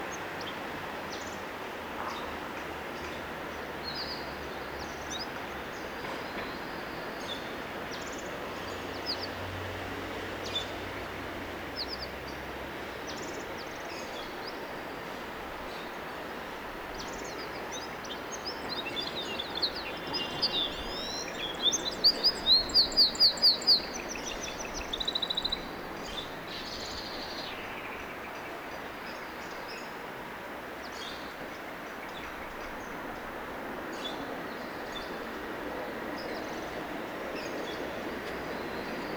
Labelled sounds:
Atlantic Canary (Serinus canaria)
- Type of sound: song